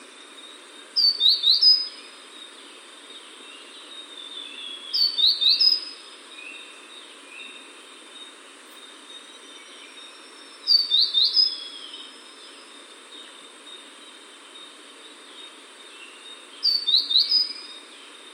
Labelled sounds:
Grey-headed Canary-flycatcher (Culicicapa ceylonensis)
- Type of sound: song
- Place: Cikaniki Research Station, Gunung Halimun Salak NP, Nanggung, Bogor, Jawa Barat, Indonesia
- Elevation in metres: 1100
- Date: 2019-06-30 06:00